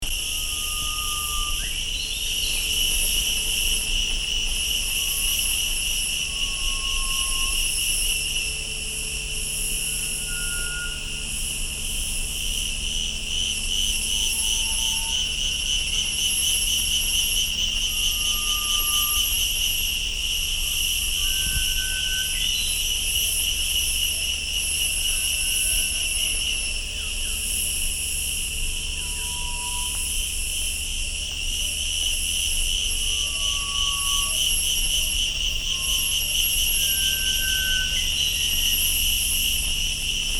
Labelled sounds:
Palau Bush Warbler (Horornis annae)
- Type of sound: song
- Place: near Point Mgeremdiu, Rock Islands, Palau
- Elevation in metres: 110